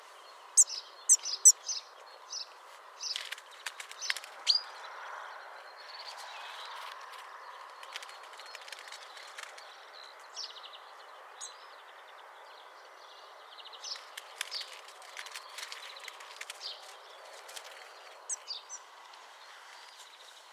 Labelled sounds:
Common Chaffinch (Fringilla coelebs)
- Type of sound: alarm call, call, flight call
- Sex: female, male
- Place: Davron, Yvelines, Île-de-France, France
- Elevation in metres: 110
- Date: 2019-03-31 07:30